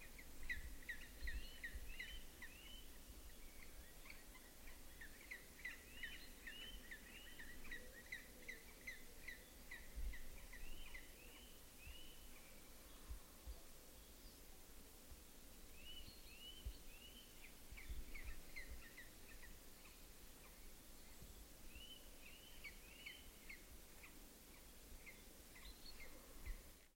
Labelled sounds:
Grey-headed Woodpecker (Picus canus)